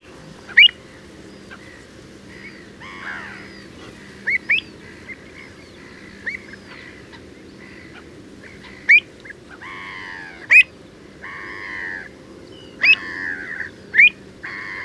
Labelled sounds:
Pied Avocet (Recurvirostra avosetta)
- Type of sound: alarm call
- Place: St. Mary´s Hoo, Gravesend E. London, United Kingdom
- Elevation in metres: 0
- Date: 2013-07-12 12:32